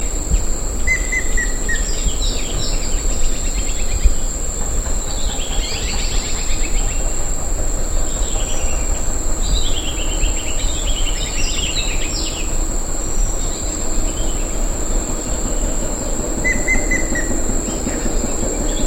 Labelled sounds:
Grey-headed Woodpecker (Picus canus)
- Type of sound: song
- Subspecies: guerini
- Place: Guangdong province, Nan Kun Shan, China
- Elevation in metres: 550
- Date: 2011-07-03